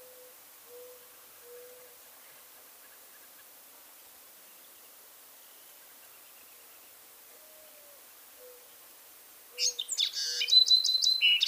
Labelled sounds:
Bewick's Wren (Thryomanes bewickii)